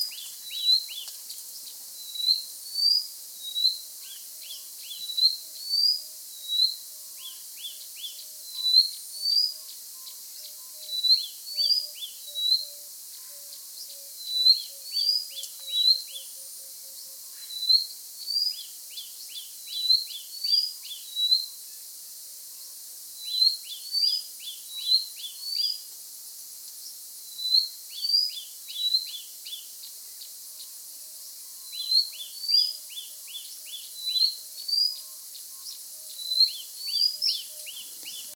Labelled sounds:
Eastern Black-headed Batis (Batis minor)
- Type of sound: song